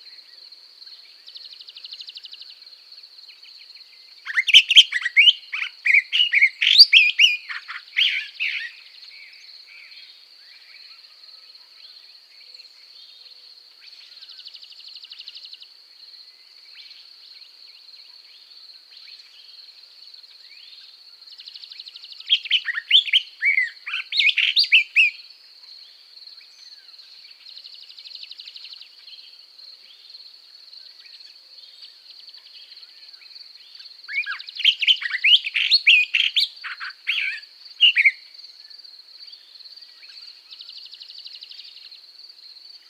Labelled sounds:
Curve-billed Thrasher (Toxostoma curvirostre)
- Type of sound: song